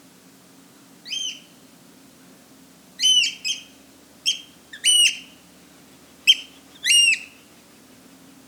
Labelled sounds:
Eurasian Oystercatcher (Haematopus ostralegus)
- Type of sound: call, flight call, nocturnal flight call, wing beats
- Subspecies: ostralegus
- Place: Knott End-on-Sea, Fylde, Lancashire, England, United Kingdom
- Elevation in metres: 0
- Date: 2021-09-08 00:18